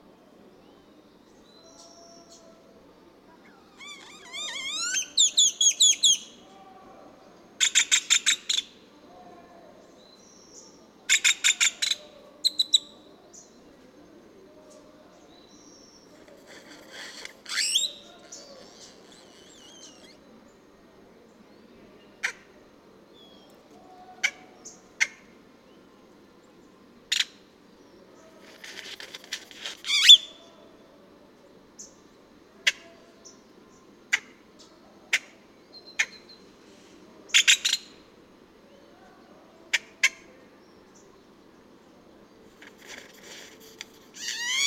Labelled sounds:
Great-tailed Grackle (Quiscalus mexicanus)